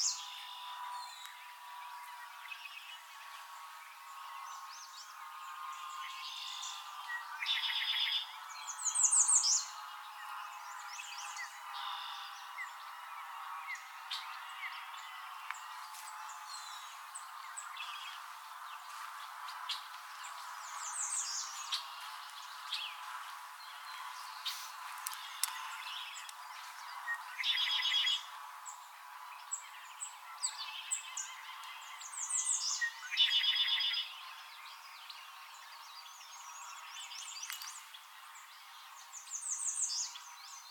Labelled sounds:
American Redstart (Setophaga ruticilla)
- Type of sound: song